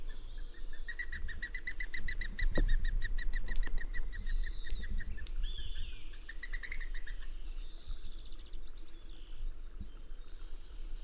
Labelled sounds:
Mourning Dove (Zenaida macroura)
- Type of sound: wing whirr
- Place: Antelope Valley, Sierra County, California, United States
- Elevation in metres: 1500
- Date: 2012-06-21 07:07
- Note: All recordings from 21 Jun 2012 were made with a 26" Teilinga parabolic mic on loan from the ML (my first time using such a mic). Habitat is semi-arid montane woodland